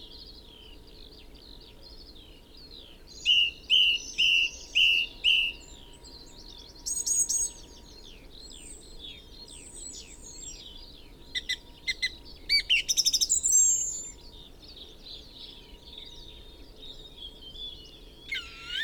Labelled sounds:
Song Thrush (Turdus philomelos)
- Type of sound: song